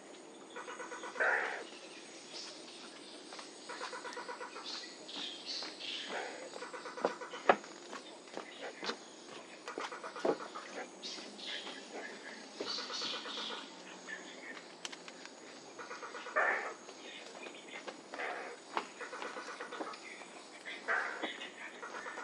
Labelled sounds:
Red-legged Crake (Rallina fasciata)